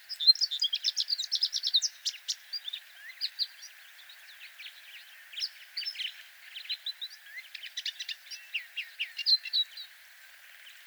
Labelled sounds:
Lawrence's Goldfinch (Spinus lawrencei)